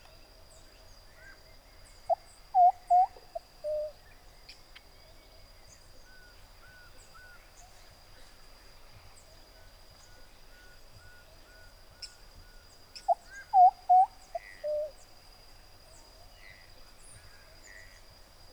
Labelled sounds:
Plumbeous Pigeon (Patagioenas plumbea)
- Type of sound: song
- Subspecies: plumbea
- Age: adult
- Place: Serra das Lontras, Brazil
- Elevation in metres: 800
- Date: 2023-12-02 06:03